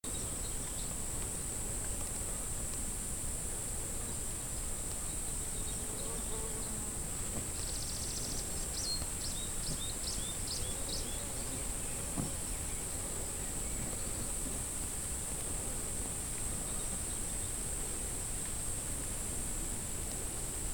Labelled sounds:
Dorst's Cisticola (Cisticola guinea)
- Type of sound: song
- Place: Mognoris, Ghana
- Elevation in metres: 120
- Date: 2022-04-03 07:30